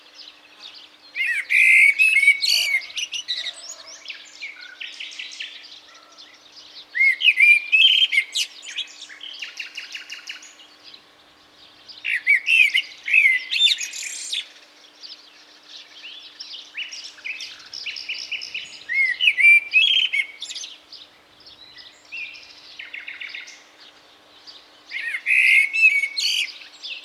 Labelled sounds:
Common Blackbird (Turdus merula)
- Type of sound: song
- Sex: male
- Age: adult
- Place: Lesvos, Skala Kallonis and environment, Greece
- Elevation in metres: 0
- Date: 2023-05-02 15:42